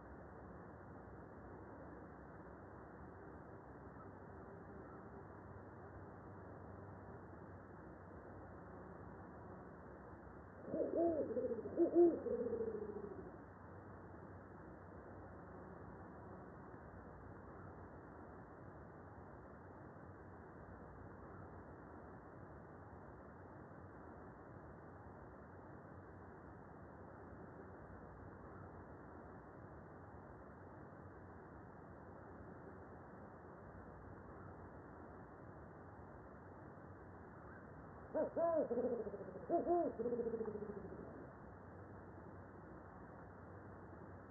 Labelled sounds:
Lesser Horned Owl (Bubo magellanicus)
- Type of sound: song